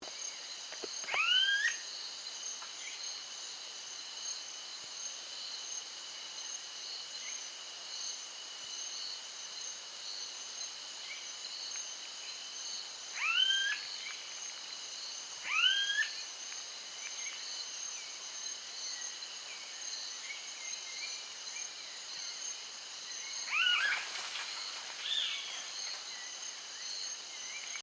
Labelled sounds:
Smooth-billed Ani (Crotophaga ani)
- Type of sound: call
- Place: Reserva Ecológica de Guapi Açu (REGUA), RJ, Brazil
- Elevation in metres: 30
- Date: 2017-08-29 17:30
- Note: Calling from bamboo stand on edge of agricultural field, about 20ft away